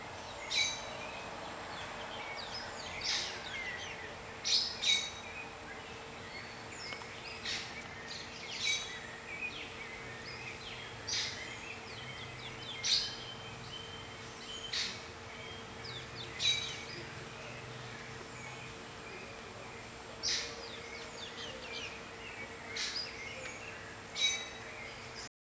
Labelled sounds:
Black-headed Saltator (Saltator atriceps)
- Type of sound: song